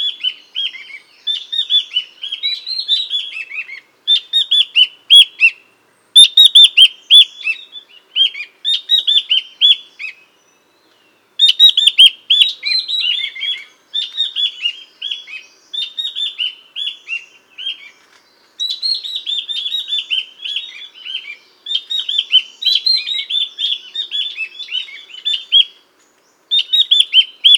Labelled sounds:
Mountain Wren-Babbler (Gypsophila crassa)
- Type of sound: song